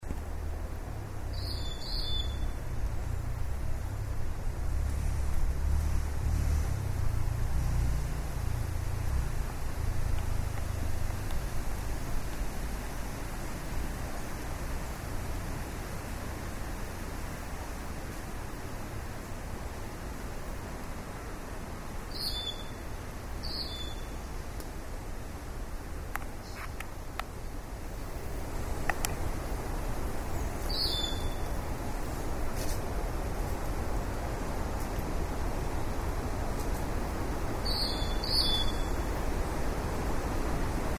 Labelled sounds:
White-necked Myna (Streptocitta albicollis)
- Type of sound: call
- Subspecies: torquata
- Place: Sulawesi: Tangkoko lowlands, Indonesia
- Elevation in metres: 5
- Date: 2011-08-25 16:20